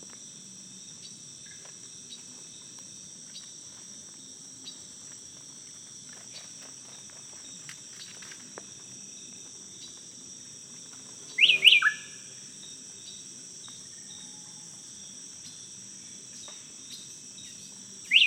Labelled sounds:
Moustached Wren (Pheugopedius genibarbis)
- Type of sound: song